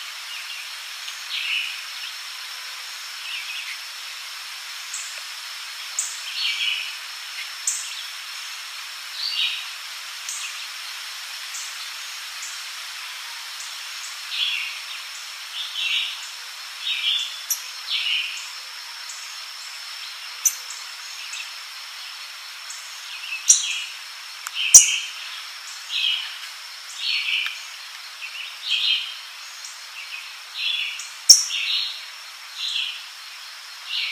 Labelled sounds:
Red-eyed Vireo (Vireo olivaceus)
- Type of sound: song